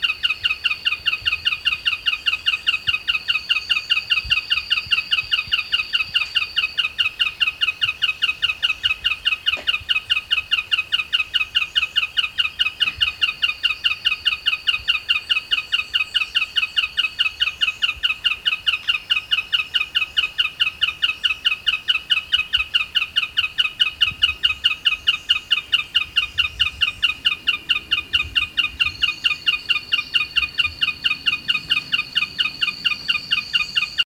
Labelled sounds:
El Oro Tapaculo (Scytalopus robbinsi)
- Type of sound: song